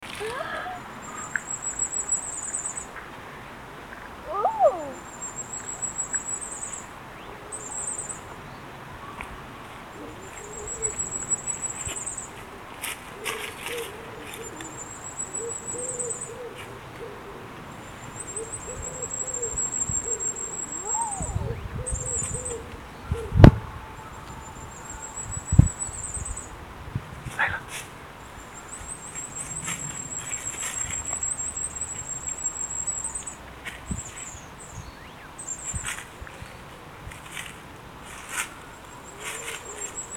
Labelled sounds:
Common Firecrest (Regulus ignicapilla)
- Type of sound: song
- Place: North Norfolk District (near Felbrigg), Norfolk, England, United Kingdom
- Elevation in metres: 60
- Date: 2019-02-21 15:30